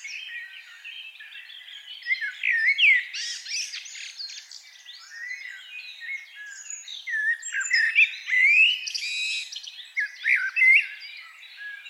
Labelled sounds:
Common Blackbird (Turdus merula)
- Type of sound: song